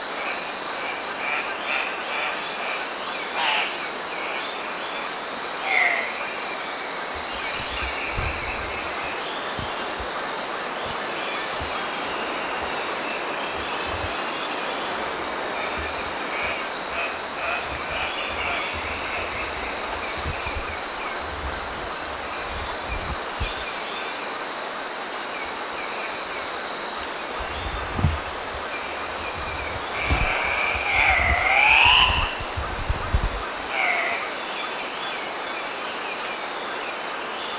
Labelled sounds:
Andean Cock-of-the-rock (Rupicola peruvianus)